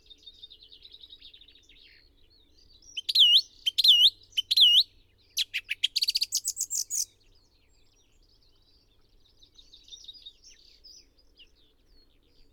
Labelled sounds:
Song Thrush (Turdus philomelos)
- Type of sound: song